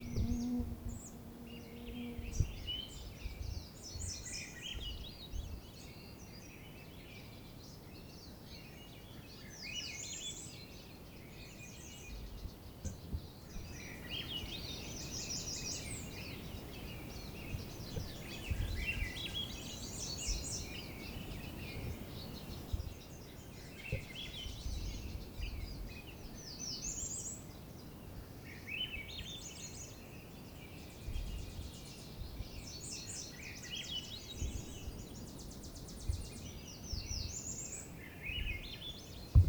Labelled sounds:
American Redstart (Setophaga ruticilla)
- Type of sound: song
- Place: Bowman Lake GNP, Flathead County, Montana, United States
- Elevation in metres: 1200
- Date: 2016-06-16 21:19